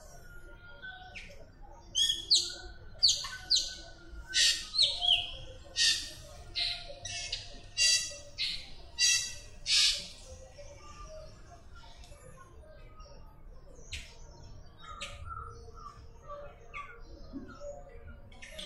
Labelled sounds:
Hair-crested Drongo (Dicrurus hottentottus)
- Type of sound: call